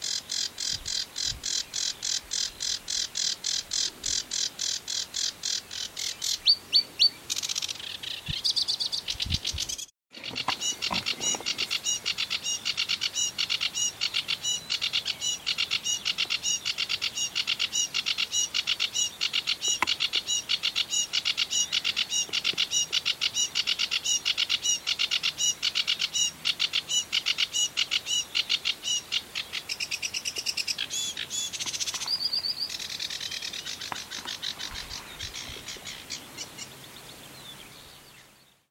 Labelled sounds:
Sedge Warbler (Acrocephalus schoenobaenus)
- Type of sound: song